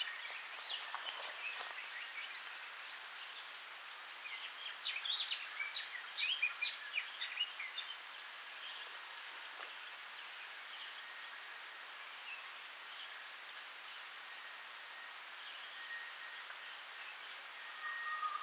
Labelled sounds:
Buff-chested Babbler (Cyanoderma ambiguum)
- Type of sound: song